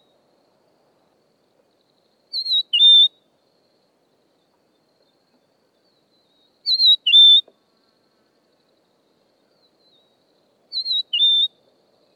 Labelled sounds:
Rufous-naped Lark (Mirafra africana)
- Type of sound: song